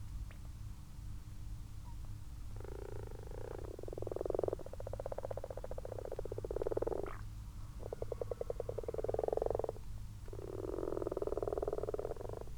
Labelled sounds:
Common Frog (Rana temporaria)
- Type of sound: advertisement call